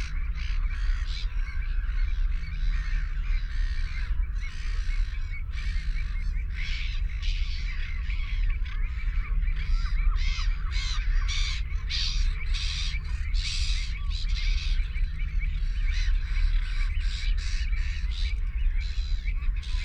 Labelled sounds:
Black-headed Gull (Chroicocephalus ridibundus)
- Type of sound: call